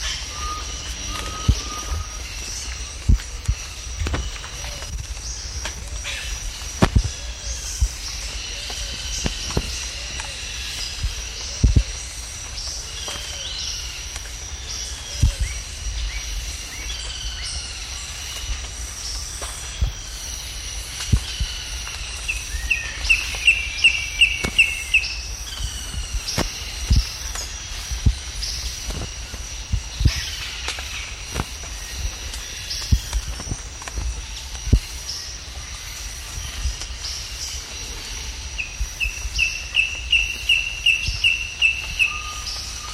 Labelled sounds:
Bamboo Antshrike (Cymbilaimus sanctaemariae)
- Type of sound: song